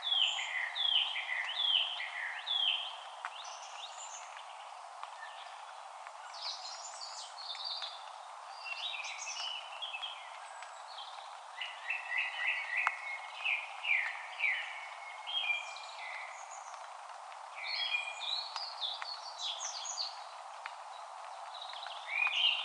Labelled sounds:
Song Thrush (Turdus philomelos)
- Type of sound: song